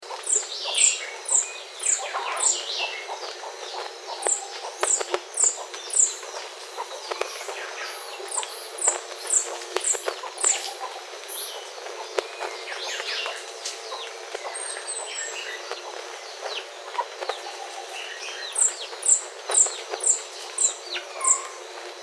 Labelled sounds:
Glittering-throated Emerald (Chionomesa fimbriata)
- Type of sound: call
- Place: Carauari, State of Amazonas, Brazil
- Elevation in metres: 90
- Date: 2015-07-08 07:00